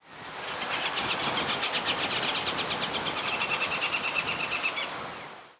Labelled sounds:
Yellow-tufted Woodpecker (Melanerpes cruentatus)
- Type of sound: call
- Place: Jardin Botanico Santa Cruz, Bolivia
- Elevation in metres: 400
- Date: 2015-09-10 12:30